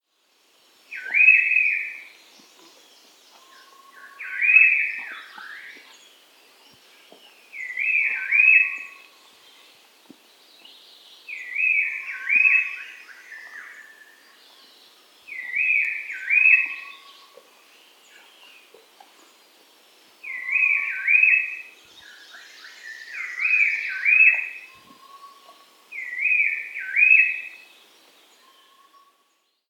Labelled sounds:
Chestnut-crowned Laughingthrush (Trochalopteron erythrocephalum)
- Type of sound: call
- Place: Labdang, South Sikkim, Sikkim, India
- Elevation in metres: 2100
- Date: 2022-04-27 07:00